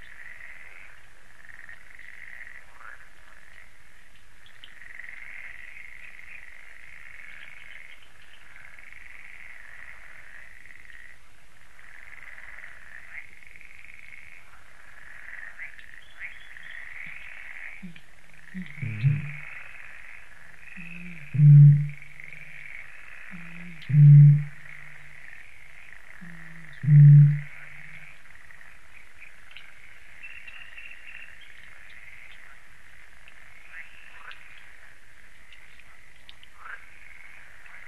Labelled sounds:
Eurasian Bittern (Botaurus stellaris)
- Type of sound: song